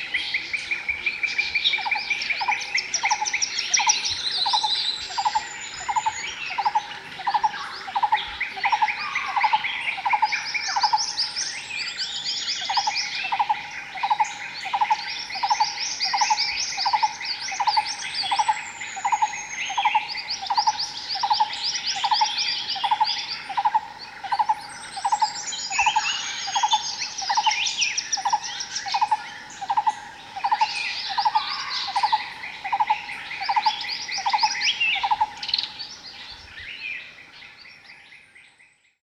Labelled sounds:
Green-eared Barbet (Psilopogon faiostrictus)
- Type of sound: song